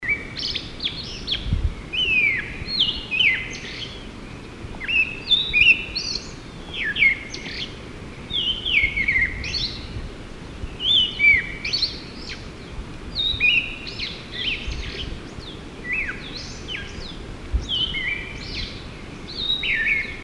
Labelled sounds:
Great Thrush (Turdus fuscater)
- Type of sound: song
- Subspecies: quindio
- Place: Imbabura: 10 km NW Cuellaje, Cord. de Toisan, Ecuador
- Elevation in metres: 3050
- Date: 1991-09-13